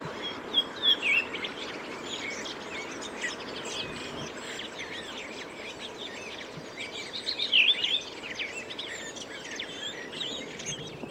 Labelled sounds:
Redwing (Turdus iliacus)
- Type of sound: song
- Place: Gotland, Gotlands län, Sweden
- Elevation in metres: 30
- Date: 2015-04-05 11:00